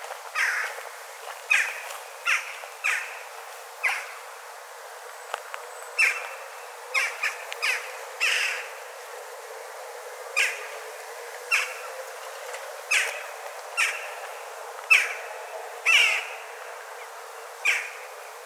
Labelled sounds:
Western Jackdaw (Coloeus monedula)
- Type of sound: call